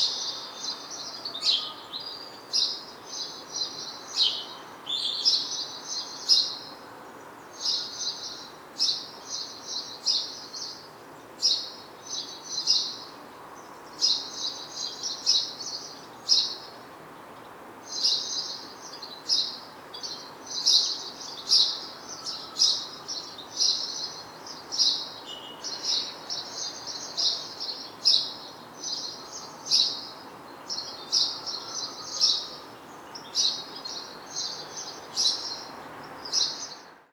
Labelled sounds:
House Sparrow (Passer domesticus)
- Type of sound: call